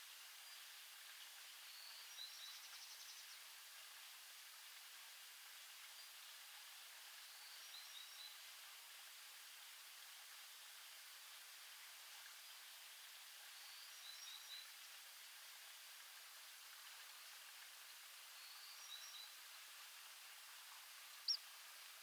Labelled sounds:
Vermilion Flycatcher (Pyrocephalus obscurus)